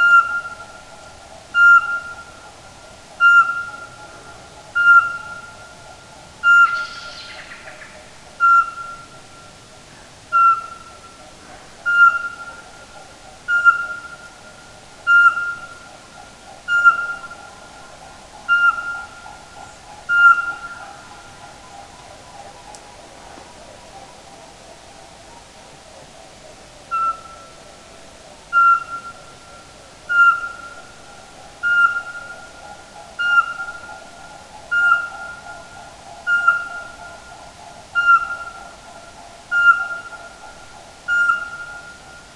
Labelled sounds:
Eurasian Pygmy Owl (Glaucidium passerinum)
- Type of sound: song